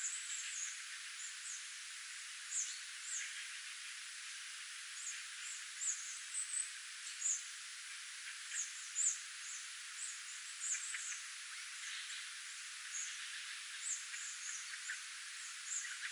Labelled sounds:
Hawfinch (Coccothraustes coccothraustes)
- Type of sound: call